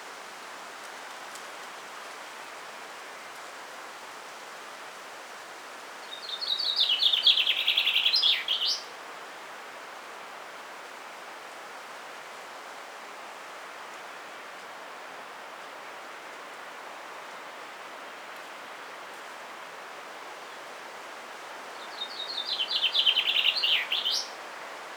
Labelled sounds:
Common Chaffinch (Fringilla coelebs)
- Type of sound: song